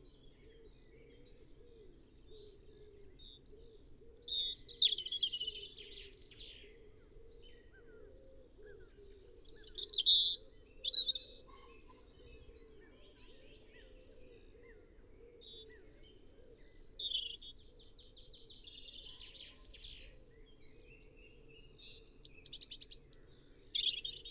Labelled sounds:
European Robin (Erithacus rubecula)
- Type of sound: song